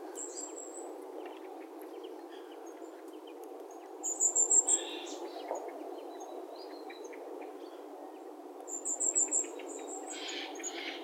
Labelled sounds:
Goldcrest (Regulus regulus)
- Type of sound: call